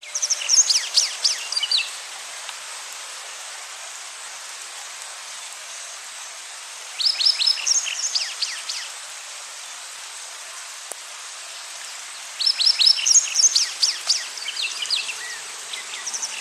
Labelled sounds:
White-browed Wagtail (Motacilla maderaspatensis)
- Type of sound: song
- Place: Vythiry (near Pookode), Wayanad, Kerala, India
- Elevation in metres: 850
- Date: 2019-08-31 10:30
- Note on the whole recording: There were three birds chasing around the place in the rain. One of them alighted on the sunshades above us and started singing. Recorded as a .mov video and converted into a .mp3 audio using Anyvideo converter